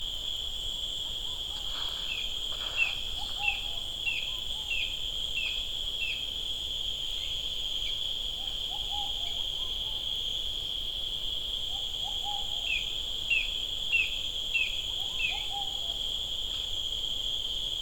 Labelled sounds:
Yellow-throated Antwren (Myrmotherula ambigua)